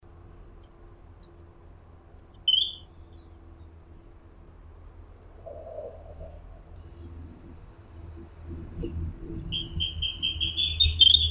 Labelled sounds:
Scale-crested Pygmy Tyrant (Lophotriccus pileatus)
- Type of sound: call, song
- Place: Florencia, Caquetá, Colombia
- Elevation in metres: 1400
- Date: 2020-06-04 09:30